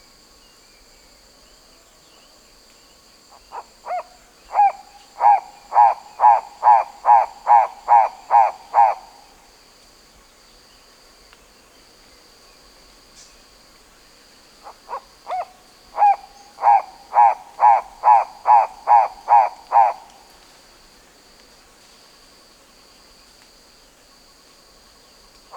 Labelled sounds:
Fischer's Turaco (Tauraco fischeri)
- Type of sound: song